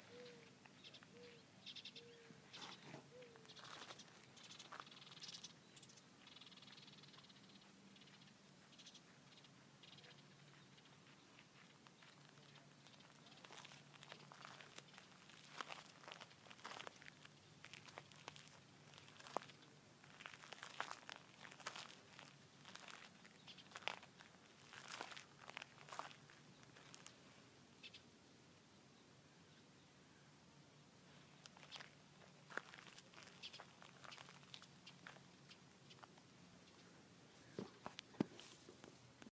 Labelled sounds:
Hooded Oriole (Icterus cucullatus)
- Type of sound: begging call, call
- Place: Poway, San Diego County, California, United States
- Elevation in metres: 300
- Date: 2016-07-26 18:38